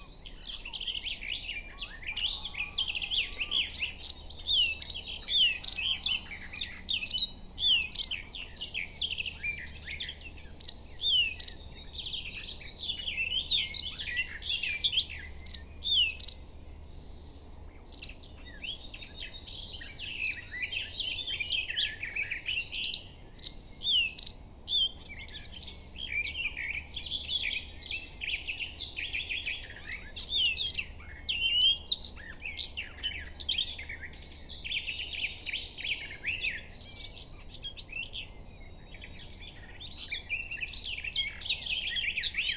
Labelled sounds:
Blyth's Reed Warbler (Acrocephalus dumetorum)
- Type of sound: song